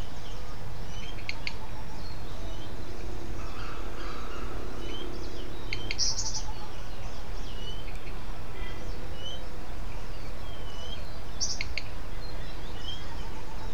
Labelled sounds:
White-bellied Blue Robin (Sholicola albiventris)
- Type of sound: song